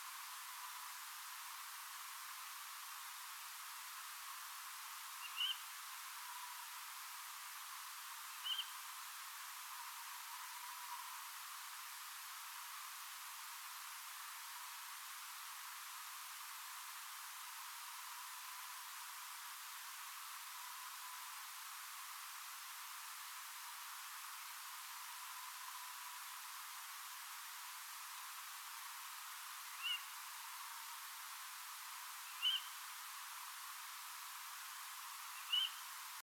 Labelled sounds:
Tawny Owl (Strix aluco)
- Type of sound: call